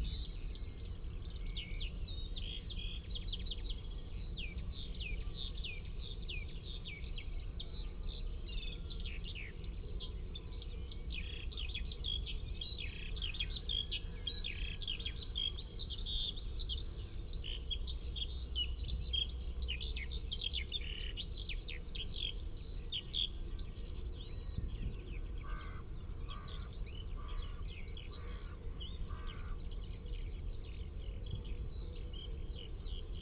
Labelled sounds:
Eurasian Skylark (Alauda arvensis)
- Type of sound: song